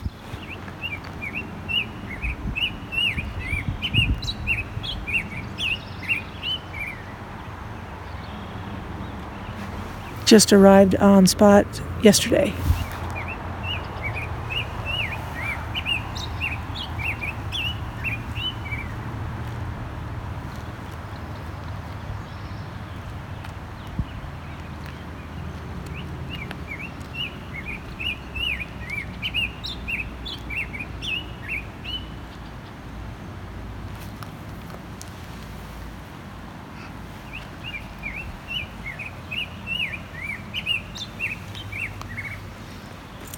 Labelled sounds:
Black-headed Grosbeak (Pheucticus melanocephalus)
- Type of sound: song
- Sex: male
- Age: adult
- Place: Old St Vrain Rd, Boulder Cty, CO, United States
- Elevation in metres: 1700
- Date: 2021-05-12 8:59
- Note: natural vocalization from adult male singing from the top of a cottonwood tree. Bird just arrived yesterday